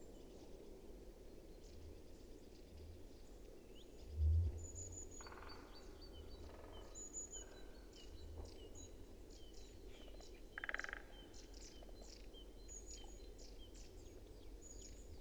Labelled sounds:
Great Spotted Woodpecker (Dendrocopos major)
- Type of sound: drumming